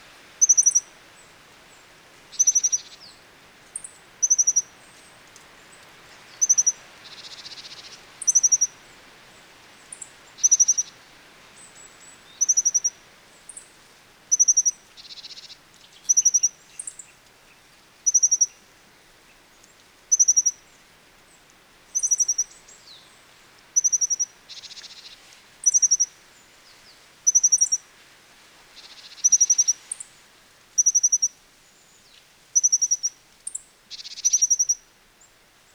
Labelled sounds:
Japanese Accentor (Prunella rubida)
- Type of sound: call